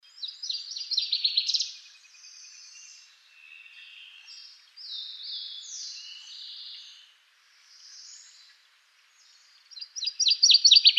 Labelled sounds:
Northern Waterthrush (Parkesia noveboracensis)
- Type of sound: song
- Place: Fish Creek, near Hyder, Alaska, United States
- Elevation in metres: 40
- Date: 2014-06-23 14:12
- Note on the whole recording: 2nd recording of this individual